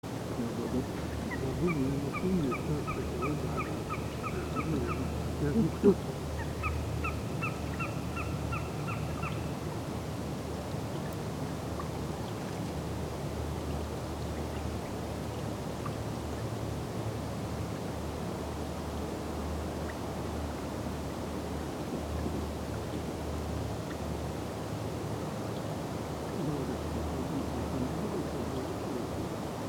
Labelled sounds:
Northern Goshawk (Accipiter gentilis)
- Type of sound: call
- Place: Zvenigovskiy rayon, Respublika Mariy El, Russian Federation
- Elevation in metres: 80
- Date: 2015-03-14 10:00